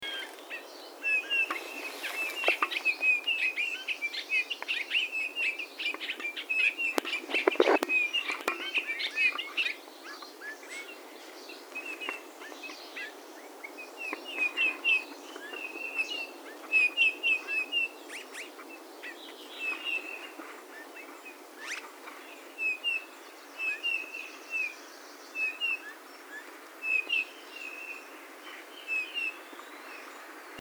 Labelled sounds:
Grey-headed Bullfinch (Pyrrhula erythaca)
- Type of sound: call, song
- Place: southeast of Balangshan Pass, c3800m, Sichuan, China
- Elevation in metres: 3500
- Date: 2012-06-02 16:00
- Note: One of the birds is making the quiet song or subsong at the beginning of the cut. Small flock of about 5 birds feeding in low canopy occasionally calling. Possibly more than one individual calling on this cut